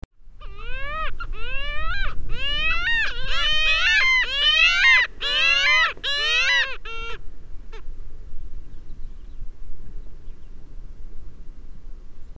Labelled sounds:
Parasitic Jaeger (Stercorarius parasiticus)
- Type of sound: alarm call, flight call
- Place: Båtsfjord, Finnmark, Norway
- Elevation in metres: 260
- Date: 2004-06-21